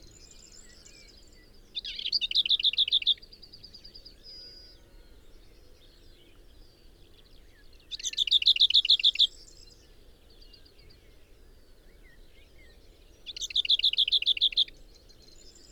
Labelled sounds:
Lesser Whitethroat (Curruca curruca)
- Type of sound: song